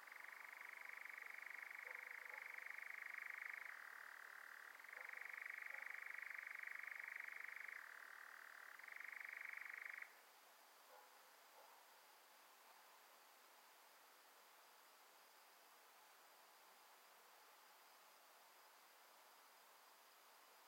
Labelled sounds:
European Nightjar (Caprimulgus europaeus)
- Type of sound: song